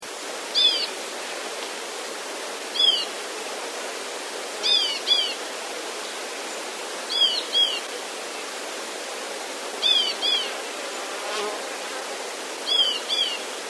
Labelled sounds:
Orange-bellied Euphonia (Euphonia xanthogaster)
- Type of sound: call
- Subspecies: ruficeps
- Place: Serranías Beu & Chepete, Pilón Lajas Biosphere R., La Paz, Bolivia
- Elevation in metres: 750
- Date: 1995-12-03 9:38
- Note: At about 1000 m